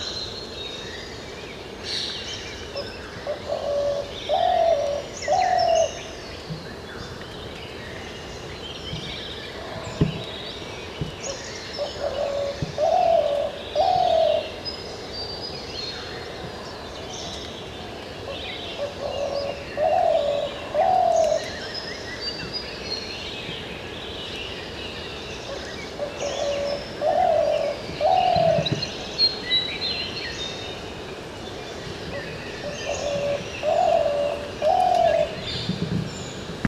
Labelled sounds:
Spotted Dove (Spilopelia chinensis)